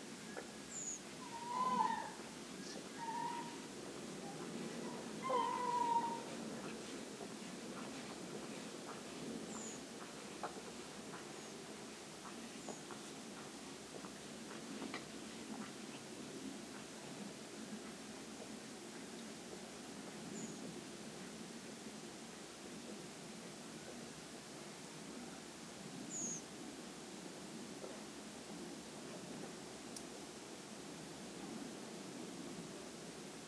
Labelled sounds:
Tawny Owl (Strix aluco)
- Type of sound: call